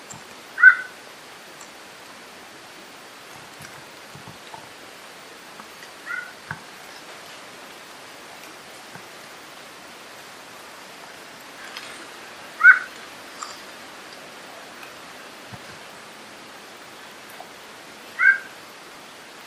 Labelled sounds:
White-necked Thrush (Turdus albicollis)
- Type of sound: call
- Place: Santo Amaro da Imperatriz, Hotel Plaza SPA, Santa Catarina, Brazil
- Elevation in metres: 220
- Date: 2022-05-12 8:30